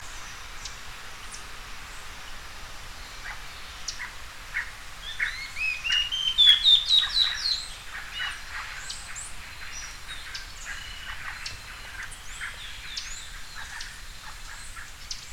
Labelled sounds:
Olivaceous Woodcreeper (Sittasomus griseicapillus)
- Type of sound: song
- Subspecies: amazonus
- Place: Ministerio road, Napo, Ecuador
- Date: 2006-02-16 07:00
- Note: ID certainty 100%. (Archiv. tape 192 side A track 40 seq. A)